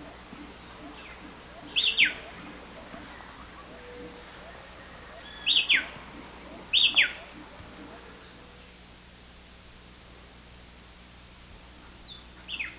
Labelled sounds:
Buff-breasted Wren (Cantorchilus leucotis)
- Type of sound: call